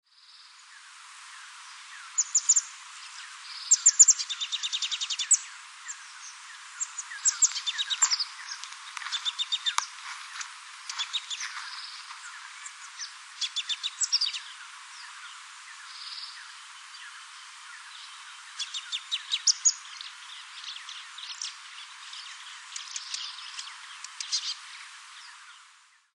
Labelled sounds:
Variable Sunbird (Cinnyris venustus)
- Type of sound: call
- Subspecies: falkensteini
- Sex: male
- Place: Sultan Hamud, Kenya
- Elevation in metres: 1300
- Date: 2011-01-24 17:00